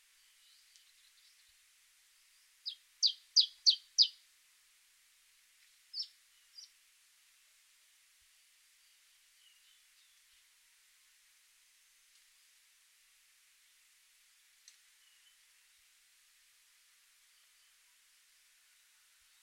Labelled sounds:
Canary Islands Chiffchaff (Phylloscopus canariensis)
- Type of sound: song
- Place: Isla de la Palma (near Tijarafe), Santa Cruz de Tenerife, Canary Islands, Spain
- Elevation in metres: 700
- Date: 2013-02-16 09:00
- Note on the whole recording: Possibly a young male - it never sang the entire typical song